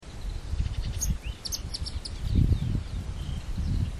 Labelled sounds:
White-crested Tyrannulet (Serpophaga subcristata)
- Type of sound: song
- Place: Banhado do Maçarico region, Rio Grande, Rio Grande do Sul, Brazil
- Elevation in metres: 3
- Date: 2011-12-13 09:00
- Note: After playback; in bushes in grassland-wetland mosaic